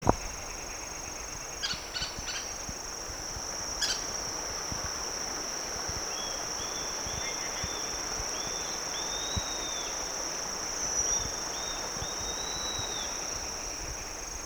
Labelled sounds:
Bay Woodpecker (Blythipicus pyrrhotis)
- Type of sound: call, song
- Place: Wuyishan, Jianxi (outside of protected area, along entrance road), China
- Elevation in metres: 400
- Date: 2010-09-30 08:20
- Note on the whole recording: altitude is a guess